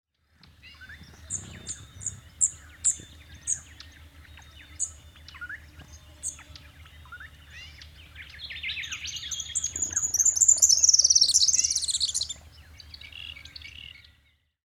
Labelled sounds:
Splendid Fairywren (Malurus splendens)
- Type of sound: call, song
- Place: Nombinnie Nature Reserve, New South Wales, Australia
- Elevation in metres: 160
- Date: 2021-10-08 07:30